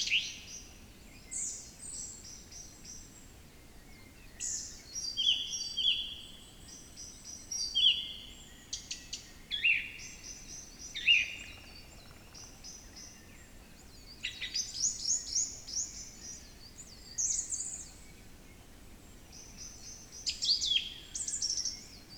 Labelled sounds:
Song Thrush (Turdus philomelos)
- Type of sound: song